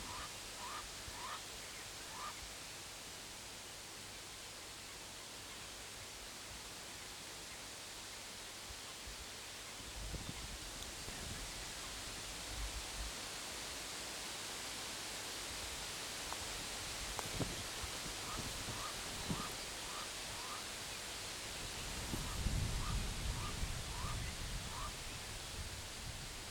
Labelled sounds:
Egyptian Goose (Alopochen aegyptiaca)
- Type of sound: call
- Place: Arrondissement de Châlons-en-Champagne (near Belval-en-Argonne), Marne, Grand Est, France
- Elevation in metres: 160
- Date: 2022-06-01 18:58